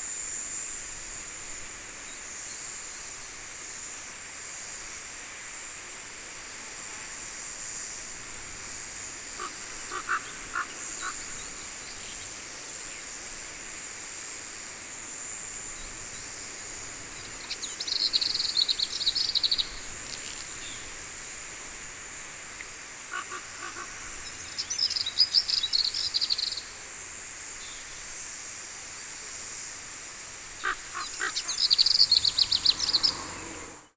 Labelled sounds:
Marmora's Warbler (Curruca sarda)
- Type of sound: song